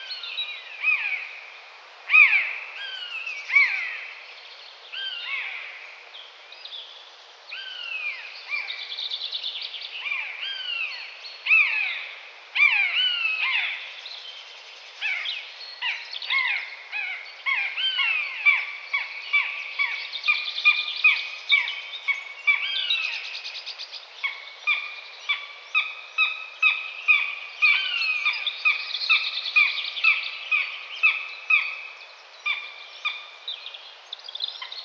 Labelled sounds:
Common Buzzard (Buteo buteo)
- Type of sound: call
- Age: adult
- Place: Béruges, Vienne, Nouvelle-Aquitaine, France
- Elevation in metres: 140
- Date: 2020-03-13 10:05